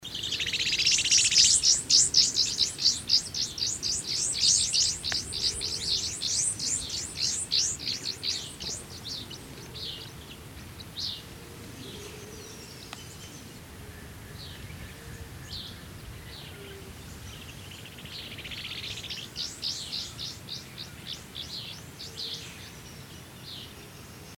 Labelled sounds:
Santa Marta Brushfinch (Atlapetes melanocephalus)
- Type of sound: duet
- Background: Elaenia frantzii (call)
- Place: Magdalena: San Lorenzo ridge, Sierra Nevada de Santa Marta, Colombia
- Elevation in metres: 2220
- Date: 2007-02-07 06:20
- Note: Humid forest. Krabbe (2008) cut 6. Tape reference: A 294-296, 311